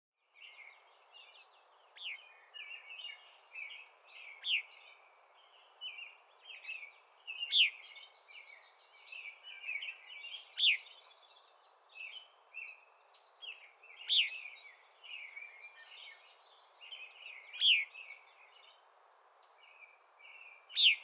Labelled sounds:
Bicknell's Thrush (Catharus bicknelli)
- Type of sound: call, song
- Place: Mt Mansfield, Vermont, United States
- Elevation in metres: 1000
- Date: 2012-05-31 05:58